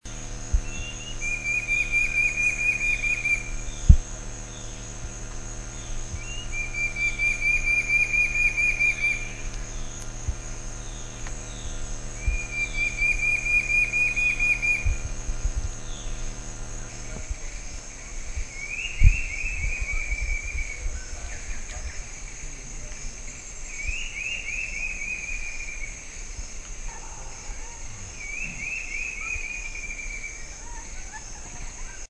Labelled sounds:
Curve-billed Scythebill (Campylorhamphus procurvoides)
- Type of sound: call, song
- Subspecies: multostriatus
- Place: Belo Monte, right bank of Rio Xingu, Pará, Brazil
- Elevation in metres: 100
- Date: 2008-04-18 11:00
- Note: in a bamboo patch. First three sequences are natural, the others are after play-back. Intervals between sequences were shortened